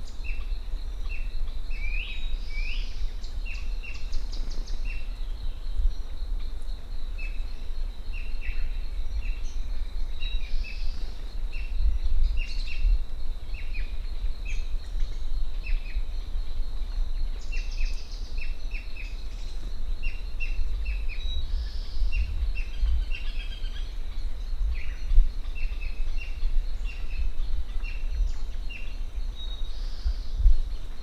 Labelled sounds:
Ferruginous Antbird (Drymophila ferruginea)
- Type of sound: call